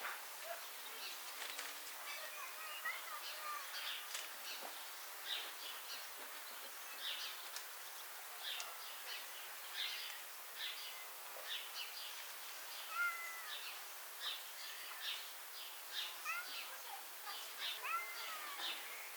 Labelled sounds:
House Sparrow (Passer domesticus)
- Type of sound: call